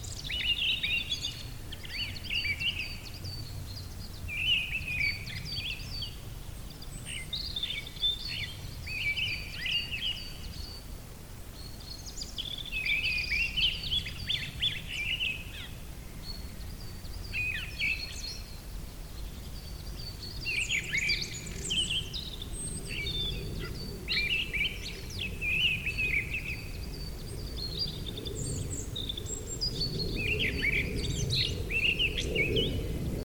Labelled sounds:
Mistle Thrush (Turdus viscivorus)
- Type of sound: song